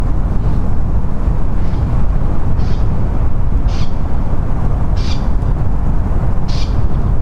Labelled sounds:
Common Snipe (Gallinago gallinago)
- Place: Prad Meur, Ouessant, France
- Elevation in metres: 10
- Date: 2020-10-29 03:30
- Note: nocturnal recording near a wet land, I think it was a Gallinago galinago